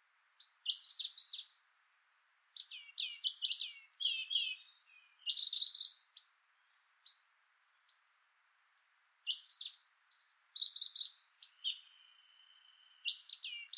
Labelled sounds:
Orange-bellied Euphonia (Euphonia xanthogaster)
- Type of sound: song